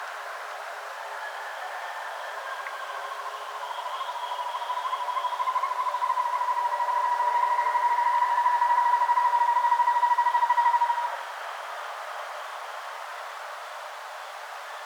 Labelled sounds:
Asian Barred Owlet (Glaucidium cuculoides)
- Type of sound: song
- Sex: male
- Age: adult
- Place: Bogorijuri Stopage (near Bogorijuri), Upper Assam Division, Assam, India
- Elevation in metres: 110
- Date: 2024-02-12 05:00
- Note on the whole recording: trilling song type, 6 strophes, pauses between strophes almost original length, last two strophes clearest (from 2:38 and 3:18)